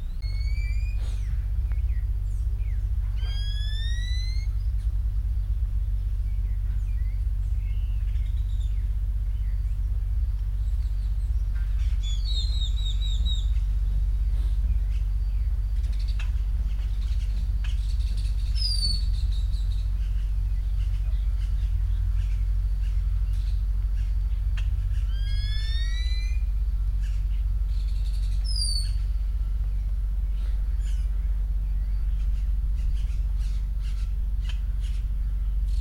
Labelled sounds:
Great-tailed Grackle (Quiscalus mexicanus)